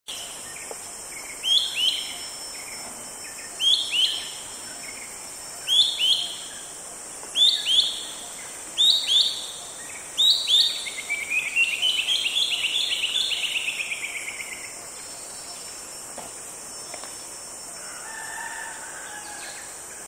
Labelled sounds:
Malaysian Hawk-Cuckoo (Hierococcyx fugax)
- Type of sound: alarm call, song
- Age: adult
- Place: Sungai Congkak, Selangor, Malaysia
- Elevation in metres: 150
- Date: 2021-04-29 11:00